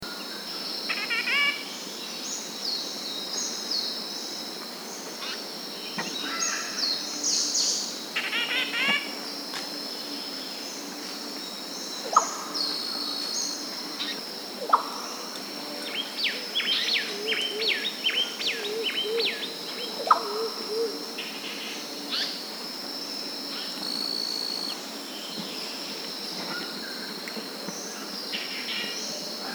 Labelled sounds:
Brown-capped Fantail (Rhipidura diluta)
- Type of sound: call, song
- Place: Kisol, Flores, Indonesia
- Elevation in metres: 160
- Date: 2012-08-13 06:00
- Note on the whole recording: Two song phrases at the beginning, followed by various calls on the track, including the close higher pitched single notes (e.g at 32.7s) and the very fast series at c 61.5s